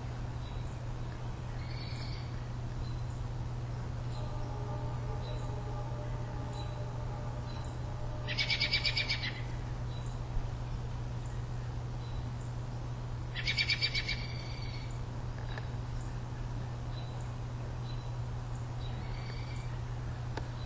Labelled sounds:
American Robin (Turdus migratorius)
- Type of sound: call